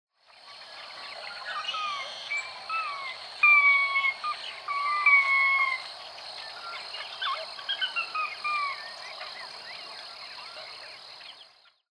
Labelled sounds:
Sora (Porzana carolina)
- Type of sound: call
- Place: Orlando Wetlands, Christmas, Orange County, Florida, United States
- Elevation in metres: 0
- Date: 2014-03-23 08:09
- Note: in marsh cattails